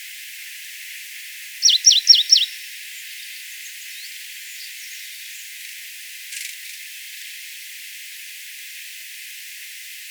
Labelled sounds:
Dusky Warbler (Phylloscopus fuscatus)
- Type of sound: song